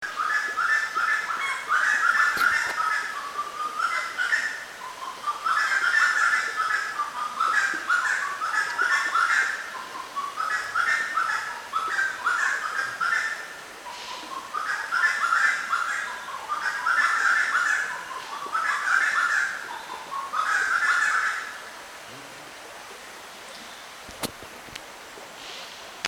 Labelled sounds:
Russet-naped Wood Rail (Aramides albiventris)
- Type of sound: song
- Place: Olancho Department, Honduras
- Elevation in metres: 190
- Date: 2017-02-08 15:30